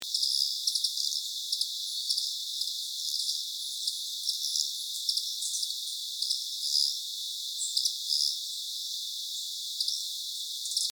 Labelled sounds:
White-bellied Woodstar (Chaetocercus mulsant)
- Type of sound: call, wing noise
- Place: Guango Lodge, Napo, Ecuador
- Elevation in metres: 2600
- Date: 2008-01-11 16:25
- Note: calls and wing noise from a female visiting a feeder; river and road noise filtered out